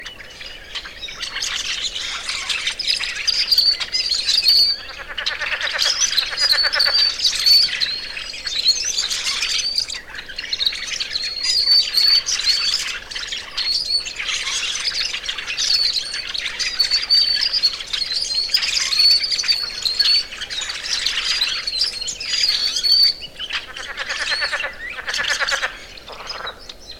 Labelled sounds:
Rusty Blackbird (Euphagus carolinus)
- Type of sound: song
- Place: Sequoyah NWR, OK, United States
- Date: 1998-03-20 07:00
- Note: ID certainty 100%. (Archiv. tape 75 side A track 31 seq. A)